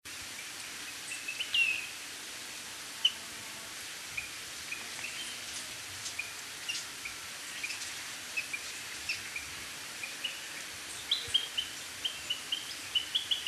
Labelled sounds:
Fire-eyed Diucon (Pyrope pyrope)
- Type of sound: call, song, subsong
- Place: Piedra Azul Alto, Puerto Montt, Llanquihue, Los Lagos, Chile
- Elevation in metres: 100
- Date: 2020-03-01 12:23
- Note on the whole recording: DCB 804-4i, juvenile probably mobbing Glaucidium nana